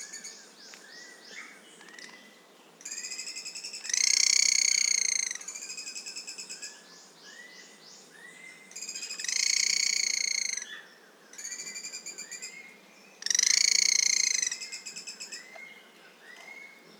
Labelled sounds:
Drab-breasted Bamboo Tyrant (Hemitriccus diops)
- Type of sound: song